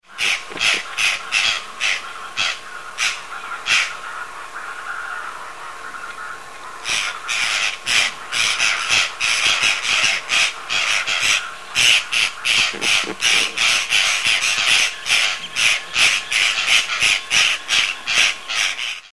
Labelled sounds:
Purplish Jay (Cyanocorax cyanomelas)
- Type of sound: call
- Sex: female, male
- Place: Nhecolândia, Mato Grosso do Sul state, Brazil
- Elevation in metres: 90
- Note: several birds call in a small flock